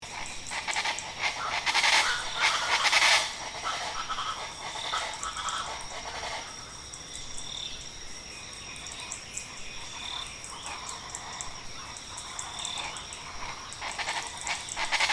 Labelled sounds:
Colombian Chachalaca (Ortalis columbiana)
- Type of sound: song
- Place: Guaduas, Cundinamarca, Colombia
- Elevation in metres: 1400
- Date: 2017-02-12 08:00
- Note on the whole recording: Same flock as XC405112